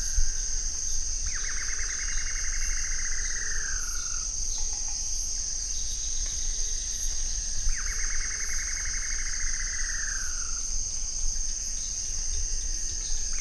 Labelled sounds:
Common Paradise Kingfisher (Tanysiptera galatea)
- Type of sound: song